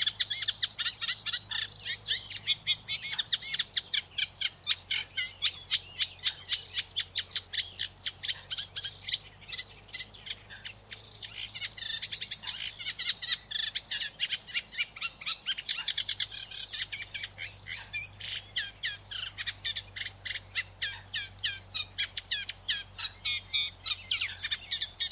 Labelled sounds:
Eurasian Reed Warbler (Acrocephalus scirpaceus)
- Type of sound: song